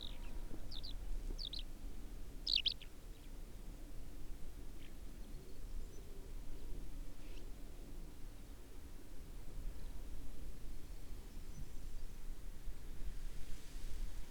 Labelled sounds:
Eurasian Skylark (Alauda arvensis)
- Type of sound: flight call
- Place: Ryedale District (near Helperthorpe), North Yorkshire, England, United Kingdom
- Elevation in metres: 110
- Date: 2014-07-04 06:14